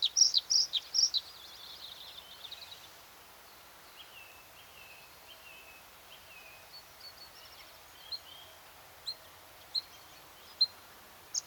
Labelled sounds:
Bluethroat (Luscinia svecica)
- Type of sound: song